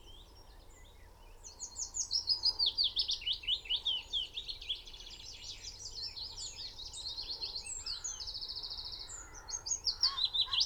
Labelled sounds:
Willow Warbler (Phylloscopus trochilus)
- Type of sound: song
- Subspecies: trochilus
- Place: Ryedale District, (near West Lutton), North Yorkshire, England, United Kingdom
- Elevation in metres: 100
- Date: 2022-04-18 06:30